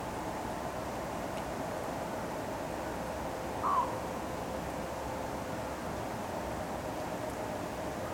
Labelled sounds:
Eurasian Bittern (Botaurus stellaris)
- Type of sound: nocturnal flight call
- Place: Dunkerque, Nord, Hauts-de-France, France
- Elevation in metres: 10
- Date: 2021-03-30 01:36